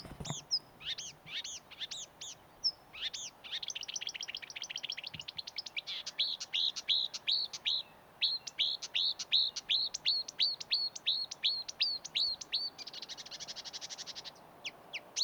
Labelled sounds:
Marsh Warbler (Acrocephalus palustris)
- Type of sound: song
- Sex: male
- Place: Poznań, Poznań County, Greater Poland Voivodeship, Poland
- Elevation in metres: 50
- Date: 2021-06-03 10:00